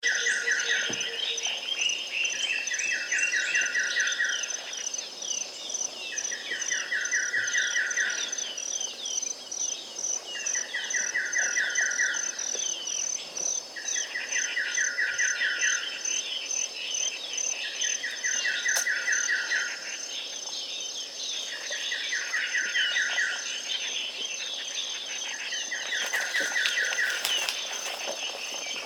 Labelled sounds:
Olive Bushshrike (Chlorophoneus olivaceus)
- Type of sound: call
- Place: Kurisa Moya, Tzaneen, Limpopo, South Africa
- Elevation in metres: 1500
- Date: 2019-01-15 08:00